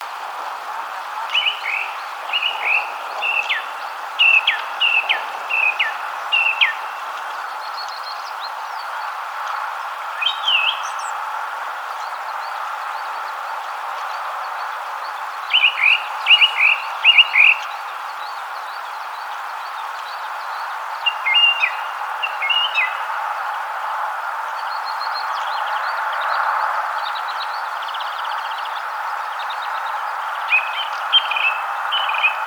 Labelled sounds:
Song Thrush (Turdus philomelos)
- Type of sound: song
- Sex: male
- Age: adult
- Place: Priokskiy (near Nizhnij Novgorod), Nizhny Novgorod Urban Okrug, Nizhegorodskaya oblast', Russian Federation
- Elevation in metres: 150
- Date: 2020-05-02 09:36